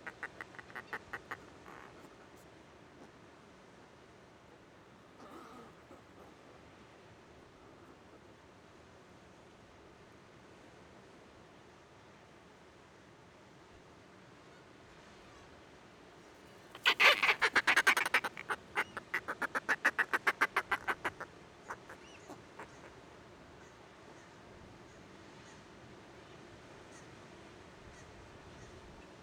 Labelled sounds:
Northern Fulmar (Fulmarus glacialis)
- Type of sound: call